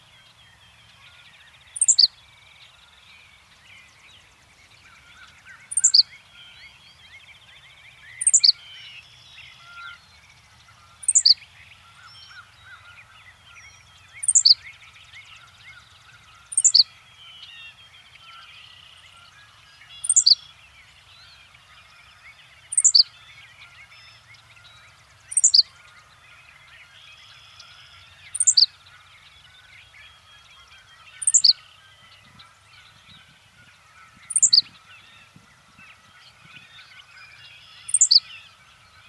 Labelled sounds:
Henslow's Sparrow (Centronyx henslowii)
- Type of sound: song